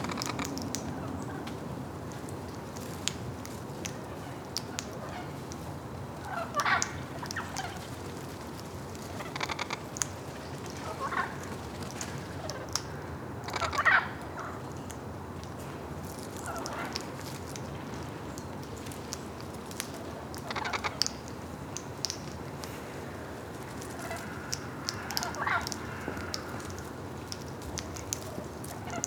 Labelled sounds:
Yellow-headed Amazon (Amazona oratrix)